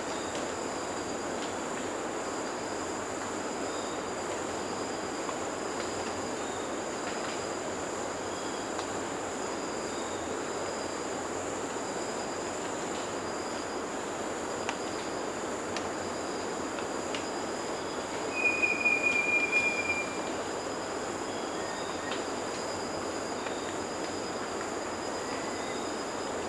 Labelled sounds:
Wing-banded Wren (Microcerculus bambla)
- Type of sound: song